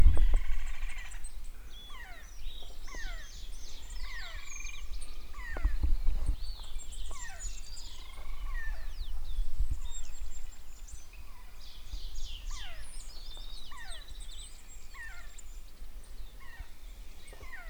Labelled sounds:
Powerful Woodpecker (Campephilus pollens)
- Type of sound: call
- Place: Cundinamarca, Guasca, Reserva Forestal Río Blanco, Finca Carpatos, Palacio, Colombia
- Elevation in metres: 3000
- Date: 2016-01-22 06:00